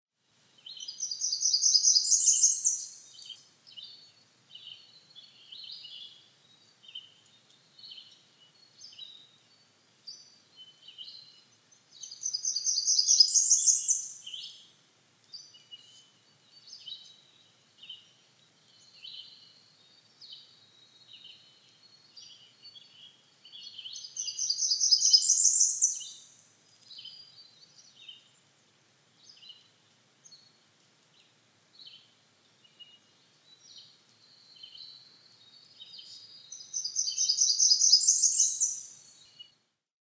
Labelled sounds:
Blackburnian Warbler (Setophaga fusca)
- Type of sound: song
- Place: Whiskey Hollow, NY, United States
- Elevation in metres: 50
- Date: 2008-06-20